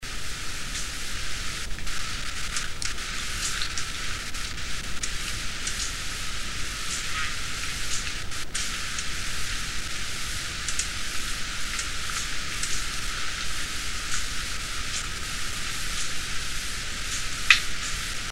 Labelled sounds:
Greenish Puffleg (Haplophaedia aureliae)
- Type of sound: call
- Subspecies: caucensis
- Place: Entre La Romelia y El Planchon (PNN Munchique), Charguayaco, Vereda La Romelia, Mpio El Tambo, Cauca, Colombia
- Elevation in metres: 2300
- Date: 2000-09-27